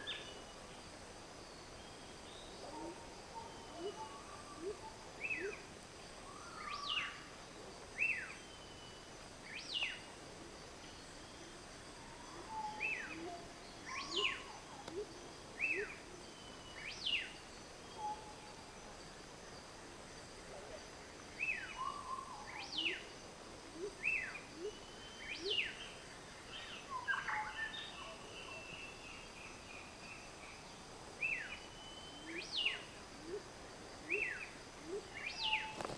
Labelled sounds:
Black-winged Monarch (Monarcha frater)
- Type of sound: call